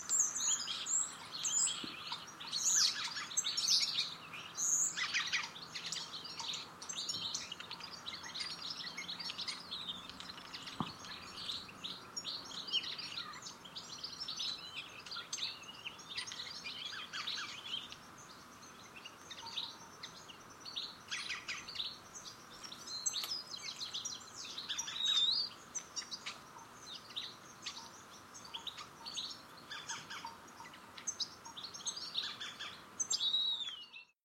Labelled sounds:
European Green Woodpecker (Picus viridis)
- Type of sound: call
- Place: Arbus, Pyrénées-Atlantiques, Nouvelle-Aquitaine, France
- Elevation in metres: 220
- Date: 2020-08-02 14:30